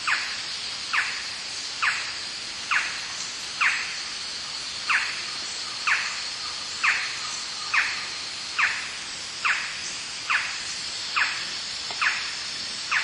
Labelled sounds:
Barred Forest Falcon (Micrastur ruficollis)
- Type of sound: call